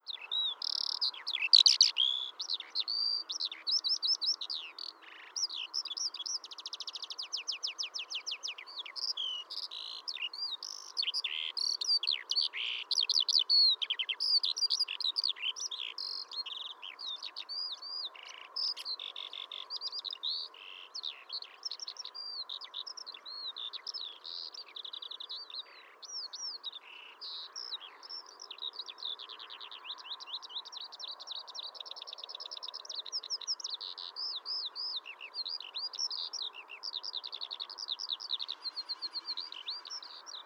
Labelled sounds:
Eurasian Skylark (Alauda arvensis)
- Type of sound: song
- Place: Degernäs, Umeå, Västerbottens län, Sweden
- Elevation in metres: 10
- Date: 2018-05-24 06:30